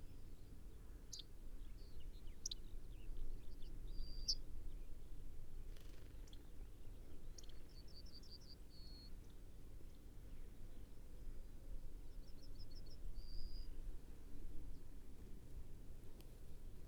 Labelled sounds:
Yellowhammer (Emberiza citrinella)
- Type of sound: call